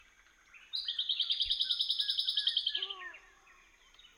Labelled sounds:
Silvered Antbird (Sclateria naevia)
- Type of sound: song
- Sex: female
- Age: adult
- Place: Palestina, Baures, Itenez, Beni Department, Bolivia
- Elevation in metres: 170
- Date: 2020-11-03 07:02